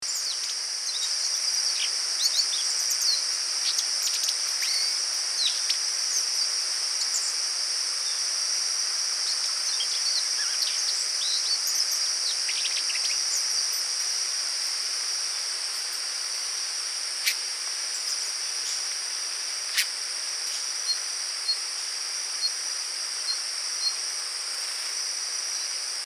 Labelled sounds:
Little Pied Flycatcher (Ficedula westermanni)
- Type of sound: song
- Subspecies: hasselti
- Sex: male
- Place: Java; Cibodas, above the waterfall, Indonesia
- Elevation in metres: 1900
- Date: 2012-11-07 10:03
- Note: The song is very quiet (much quieter than typical call notes of this species) and only discernible from a short distance. Same male as XC166506, XC166507